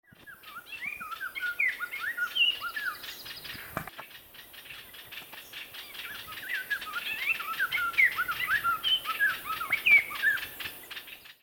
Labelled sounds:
African Hill Babbler (Sylvia abyssinica)
- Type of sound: song
- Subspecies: abyssinica
- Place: Saimo Hills, Kenya
- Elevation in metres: 2500
- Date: 2018-11-05 09:00